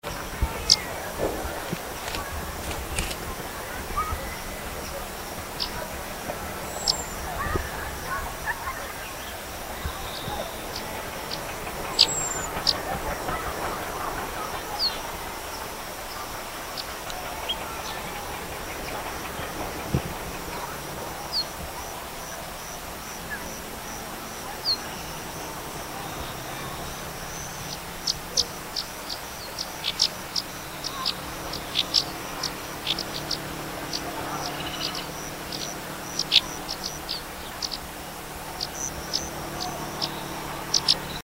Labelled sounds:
Square-tailed Saw-wing (Psalidoprocne nitens)
- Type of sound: call
- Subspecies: nitens
- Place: Njotin agricultural fields 2, Njotin, Cameroon
- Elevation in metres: 2300
- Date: 2012-04-05
- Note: Several birds flying over the fields